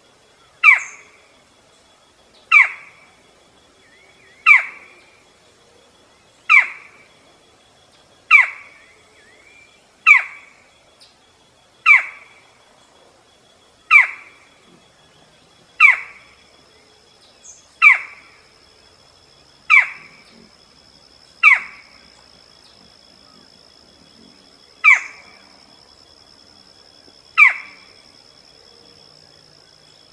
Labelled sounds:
Barred Forest Falcon (Micrastur ruficollis)